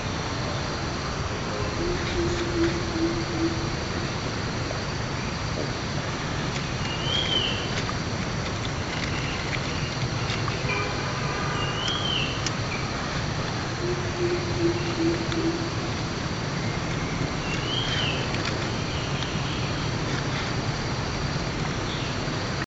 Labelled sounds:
Greater Coucal (Centropus sinensis)
- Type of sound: song